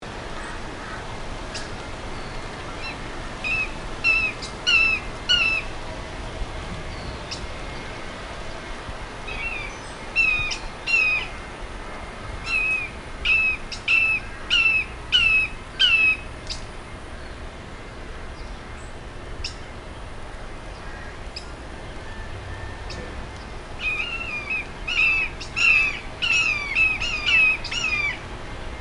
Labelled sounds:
Red-shouldered Hawk (Buteo lineatus)
- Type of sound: begging call
- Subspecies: elegans
- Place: Carmel Valley, Monterey, California, United States
- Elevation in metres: 160
- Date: 2013-06-10 09:30